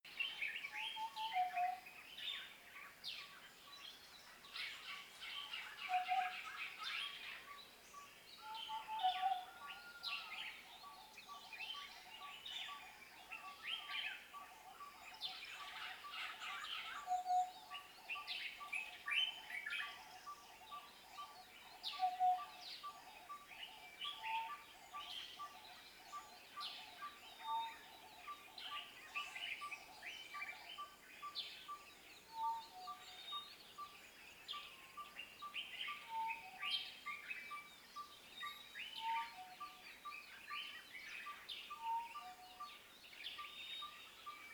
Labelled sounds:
Tropical Boubou (Laniarius major)
- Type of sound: song
- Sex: male
- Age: adult
- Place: Mbam et Djerem National Park, WCS headquarters, Cameroon
- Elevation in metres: 850
- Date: 2019-03-13 06:00
- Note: Same male as XC530247, but four minutes later